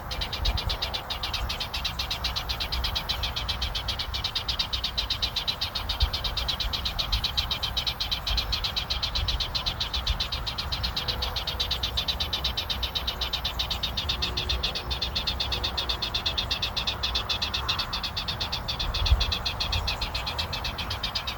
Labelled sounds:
Barred Warbler (Curruca nisoria)
- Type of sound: alarm call
- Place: Kupina, Velika Kopanica, Općina Oprisavci, Brod-Posavina County, Croatia
- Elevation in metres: 80
- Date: 2022-06-10 13:30